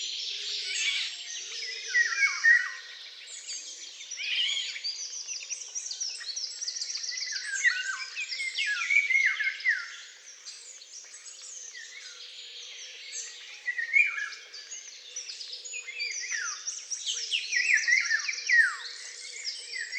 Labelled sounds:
Eurasian Golden Oriole (Oriolus oriolus)